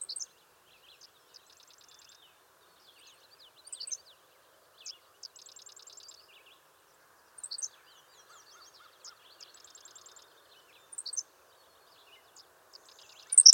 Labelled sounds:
Henslow's Sparrow (Centronyx henslowii)
- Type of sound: song